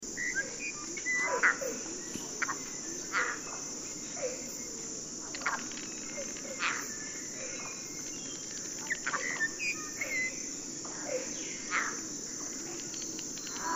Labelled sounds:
Golden Myna (Mino anais)
- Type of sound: call
- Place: Nimbokrang, Papua, New Guinea, Indonesia
- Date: 2009-07-15
- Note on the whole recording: Golden Myna start the recording and then Yellow-faced Myna call stronger